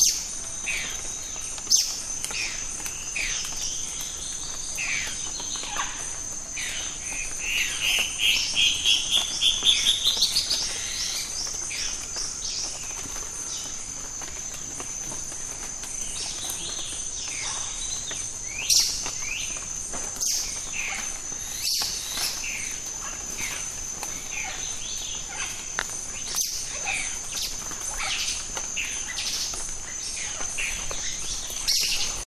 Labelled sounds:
Dusky-throated Antshrike (Thamnomanes ardesiacus)
- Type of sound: song